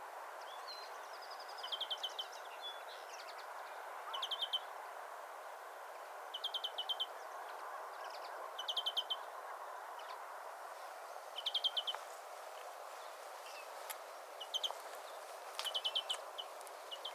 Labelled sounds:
European Greenfinch (Chloris chloris)
- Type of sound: call
- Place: Île de Penfret, France
- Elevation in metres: 10
- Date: 2023-05-22 17:30
- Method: in the hand